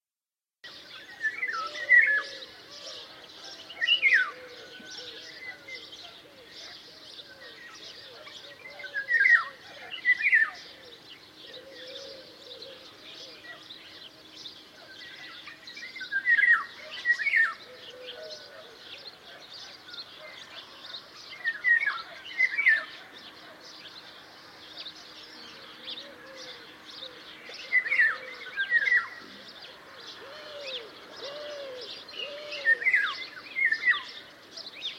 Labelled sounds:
Eurasian Golden Oriole (Oriolus oriolus)
- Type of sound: song
- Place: Kócsújfalu, Hortobágy, Hungary
- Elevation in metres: 110
- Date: 2009-07-18 05:48
- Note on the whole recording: Song of a pair